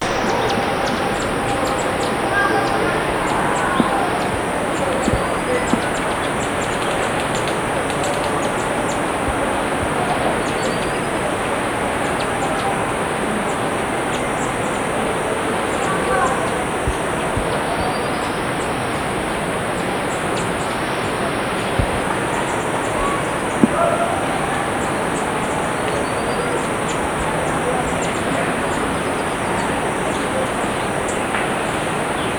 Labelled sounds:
Pygmy Bushtit (Aegithalos exilis)
- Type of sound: call
- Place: Gunung Gede National Park, Java, Indonesia
- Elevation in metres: 1450
- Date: 1996-04-06